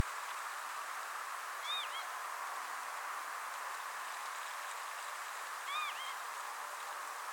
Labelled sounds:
Northern Lapwing (Vanellus vanellus)
- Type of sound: flight call
- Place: Maarn, Utrechtse Heuvelrug, Utrecht, Netherlands
- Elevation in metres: 10
- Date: 2018-07-11 00:30